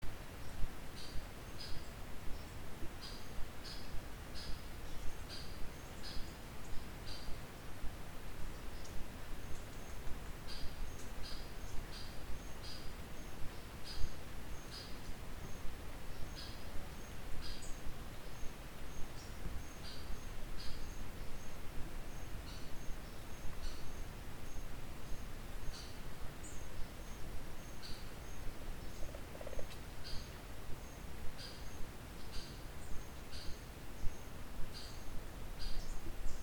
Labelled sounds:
Streaked Flycatcher (Myiodynastes maculatus)
- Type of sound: call
- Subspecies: difficilis
- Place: Provincia de Guanacaste, Costa Rica
- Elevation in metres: 0
- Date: 2017-01-16 14:30